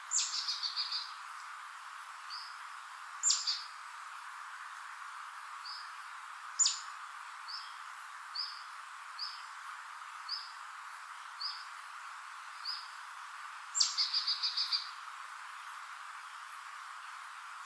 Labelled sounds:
Marsh Tit (Poecile palustris)
- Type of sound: call